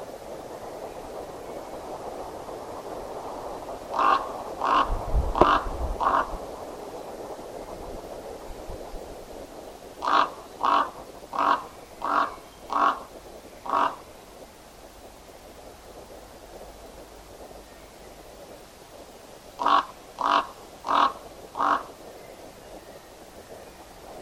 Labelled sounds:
Northern Raven (Corvus corax)
- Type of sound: call